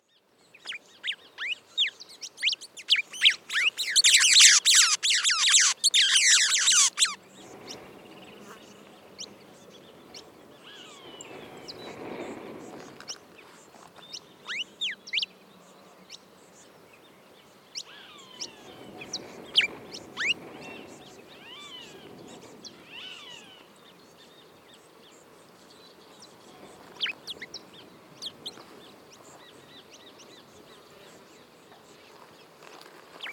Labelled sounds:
Yellow Cardinal (Gubernatrix cristata)
- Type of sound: song
- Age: adult
- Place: Mercedes Department, Corrientes, Argentina
- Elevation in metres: 70
- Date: 2022-12-14 10:00